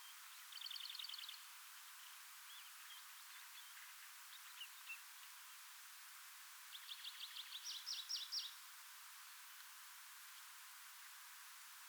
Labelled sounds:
Dusky Warbler (Phylloscopus fuscatus)
- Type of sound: song